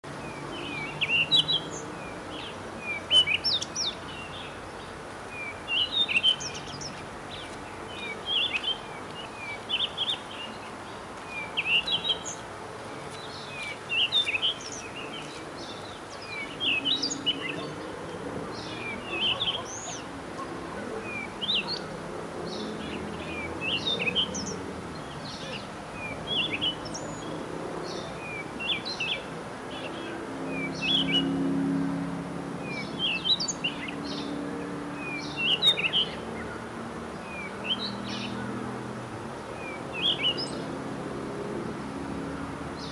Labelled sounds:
Cape Robin-Chat (Cossypha caffra)
- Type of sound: song
- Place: Sabie (near Graskop), Ehlanzeni, Mpumalanga, South Africa
- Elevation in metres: 1400
- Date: 2017-10-15 06:30